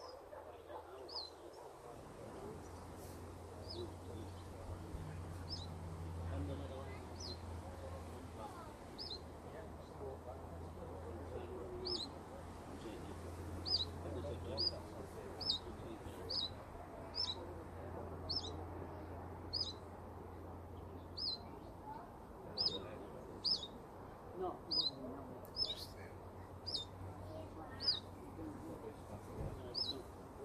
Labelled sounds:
Common Chiffchaff (Phylloscopus collybita)
- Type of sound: call